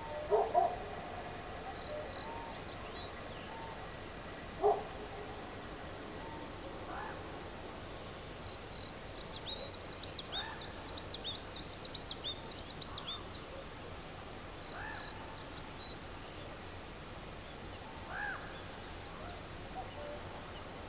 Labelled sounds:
Common Chiffchaff (Phylloscopus collybita)